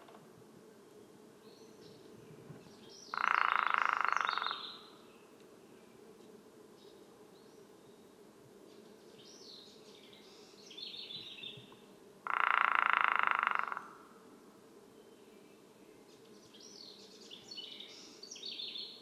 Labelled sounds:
Hairy Woodpecker (Leuconotopicus villosus)
- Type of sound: drumming